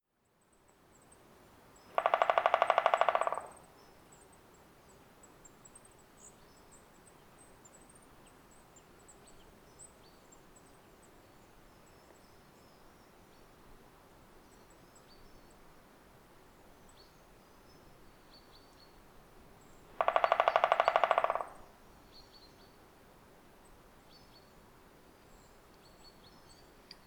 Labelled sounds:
Eurasian Three-toed Woodpecker (Picoides tridactylus)
- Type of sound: drumming
- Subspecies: alpinus
- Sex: female
- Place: Opština Plav, Montenegro
- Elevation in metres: 1500
- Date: 2018-10-05 09:00